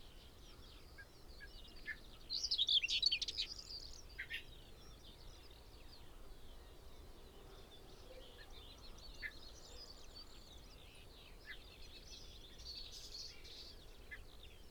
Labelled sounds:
Common Blackbird (Turdus merula)
- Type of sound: call
- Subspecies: merula
- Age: juvenile
- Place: Ryedale District (near West Lutton), North Yorkshire, England, United Kingdom
- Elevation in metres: 100
- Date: 2021-06-21 07:31